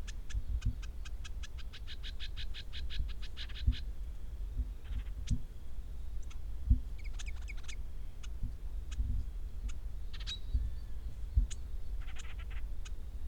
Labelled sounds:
Lesser Grass Finch (Emberizoides ypiranganus)
- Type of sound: call, song
- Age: adult
- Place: Departamento Colón, Entre Ríos, Argentina
- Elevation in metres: 20
- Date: 2020-07-15 17:00